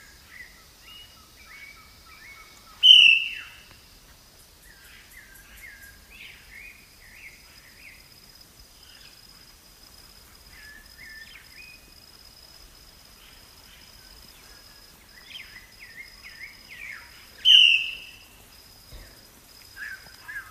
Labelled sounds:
Brown Tinamou (Crypturellus obsoletus)
- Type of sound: call